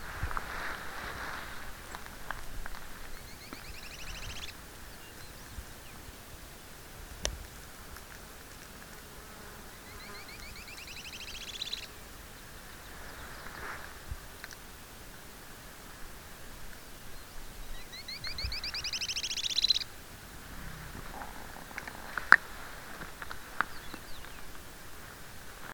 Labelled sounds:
White-chinned Thistletail (Asthenes fuliginosa)
- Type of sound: call, song
- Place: Páramo de Siscunsí, Sogamoso, Boyacá, Colombia
- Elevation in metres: 3800
- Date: 2017-01-05 07:30